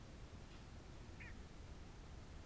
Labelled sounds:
Little Bittern (Ixobrychus minutus)
- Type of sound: nocturnal flight call
- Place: Leno, Provincia di Brescia, Lombardia, Italy
- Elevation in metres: 70
- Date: 2021-05-02 01:30